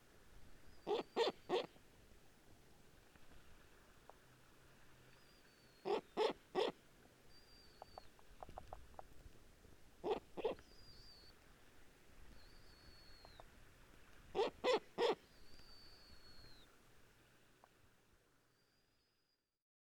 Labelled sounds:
Snowy Owl (Bubo scandiacus)